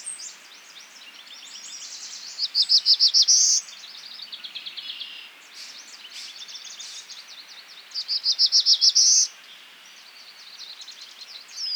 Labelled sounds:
Black-throated Blue Warbler (Setophaga caerulescens)